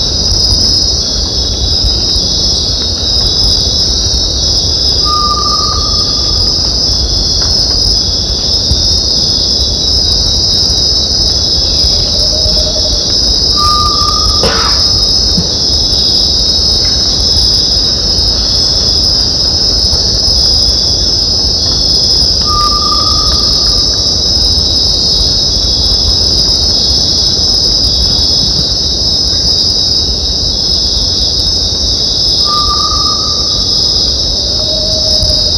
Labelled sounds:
Grey Tinamou (Tinamus tao)
- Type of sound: duet